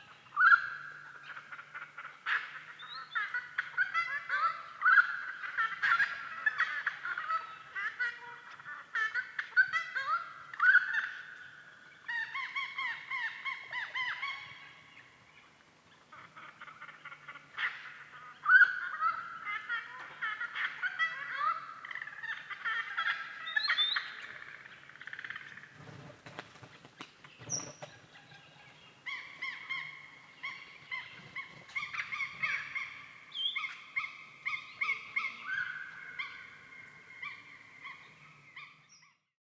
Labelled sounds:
Noisy Friarbird (Philemon corniculatus)